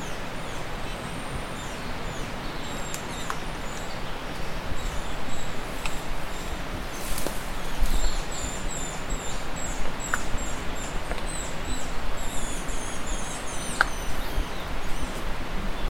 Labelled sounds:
Cinnamon Becard (Pachyramphus cinnamomeus)